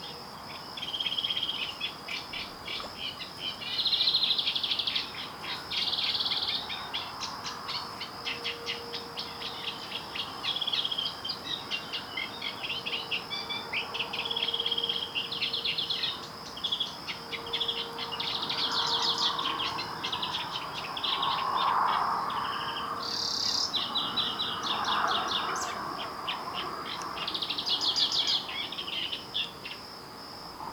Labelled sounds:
European Greenfinch (Chloris chloris)
- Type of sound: song